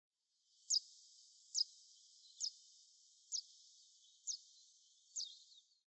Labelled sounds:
Zitting Cisticola (Cisticola juncidis)
- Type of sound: song
- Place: Near Gamla, Israel
- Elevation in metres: 460
- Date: 2016-04-03 15:00